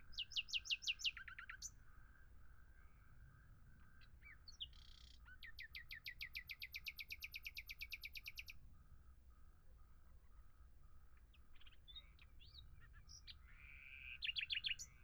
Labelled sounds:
Common Nightingale (Luscinia megarhynchos)
- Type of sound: song
- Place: Montfrin, Gard, Occitanie, France
- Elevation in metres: 30
- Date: 2023-06-03 05:00